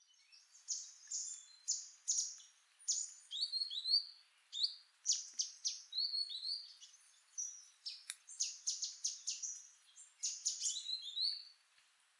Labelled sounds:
Grey-headed Canary-flycatcher (Culicicapa ceylonensis)
- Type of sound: call, song
- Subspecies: calochrysea
- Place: Phou Phanang (SW slope), Vientiane Prefecture, Laos
- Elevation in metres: 300
- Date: 2020-11-08 07:00